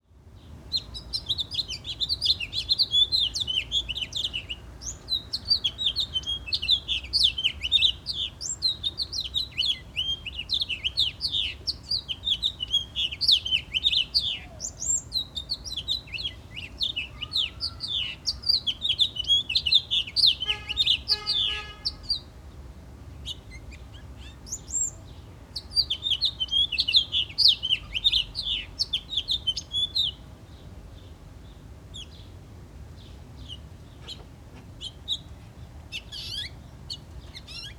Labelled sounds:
House Finch (Haemorhous mexicanus)
- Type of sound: song
- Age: adult
- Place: Toronto, Toronto Division, Ontario, Canada
- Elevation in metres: 120
- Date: 2020-04-01 14:00
- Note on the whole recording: Stereo spaced EM172s, unseen in backyard tree